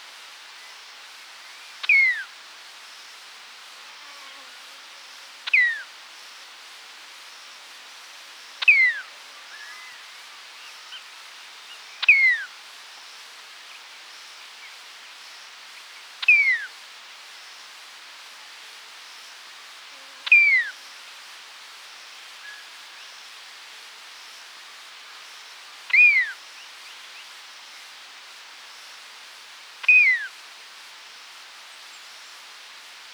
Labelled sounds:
Large Elaenia (Elaenia spectabilis)
- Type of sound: call